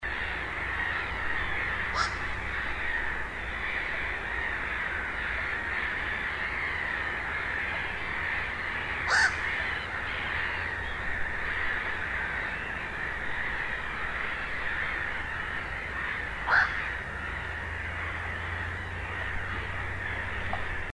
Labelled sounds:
Black-crowned Night Heron (Nycticorax nycticorax)
- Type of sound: call
- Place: P520 - Ruta T-350 / Cbña. Puerto Pelícano, Valdivia, Los Ríos, Chile
- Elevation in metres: 0
- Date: 2020-09-13 20:00